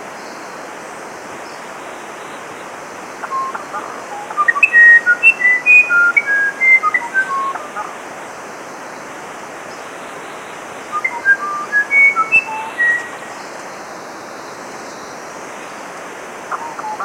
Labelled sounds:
Musician Wren (Cyphorhinus arada)
- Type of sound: song